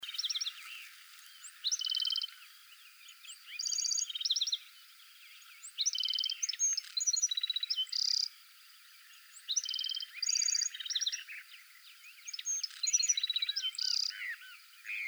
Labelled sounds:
Black-throated Sparrow (Amphispiza bilineata)
- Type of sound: song
- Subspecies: deserticola
- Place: United States Portal, Arizona, United States
- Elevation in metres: 1400
- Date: 2012-07-01 04:49